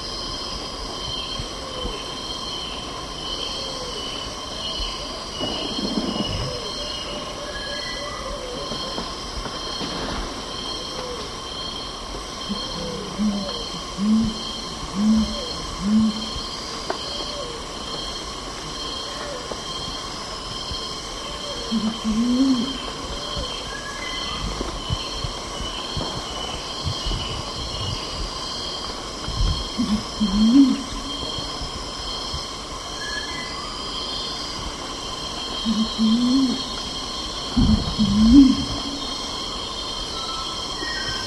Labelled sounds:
Pinon's Imperial Pigeon (Ducula pinon)
- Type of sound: song